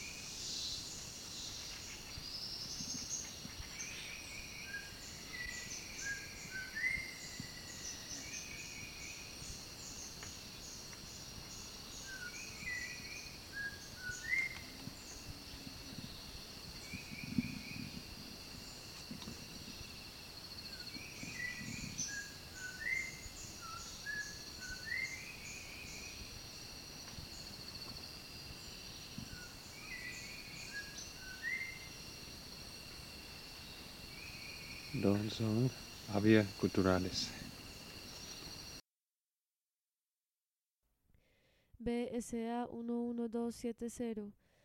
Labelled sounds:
Sooty Ant Tanager (Habia gutturalis)
- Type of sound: song